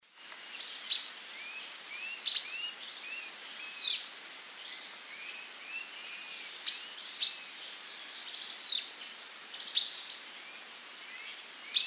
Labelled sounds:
Olive-green Tanager (Orthogonys chloricterus)
- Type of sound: call
- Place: Ubatuba. Fazenda Cambucá, Brazil
- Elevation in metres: 30
- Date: 1998-01-06 11:15